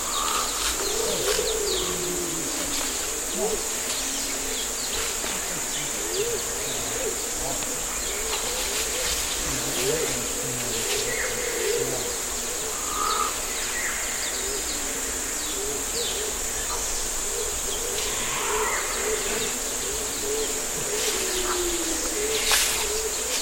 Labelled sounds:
Elegant Imperial Pigeon (Ducula concinna)
- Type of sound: call